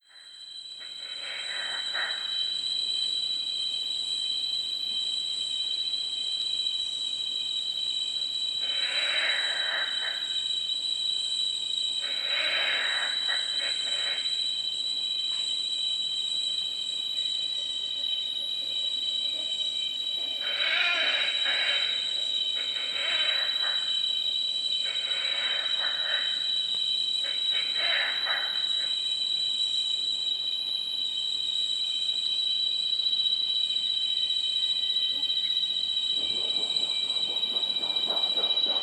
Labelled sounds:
Black Hornbill (Anthracoceros malayanus)
- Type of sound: call
- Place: Taman Negara National Park, Malaysia
- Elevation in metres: 110
- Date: 1988-03-05 14:30